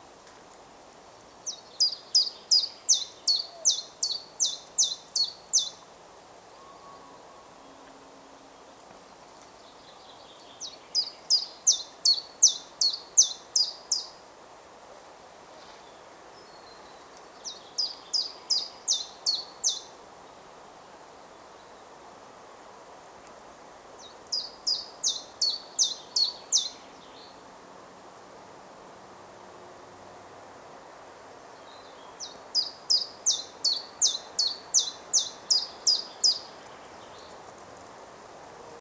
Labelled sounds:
Common Chiffchaff (Phylloscopus collybita)
- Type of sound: song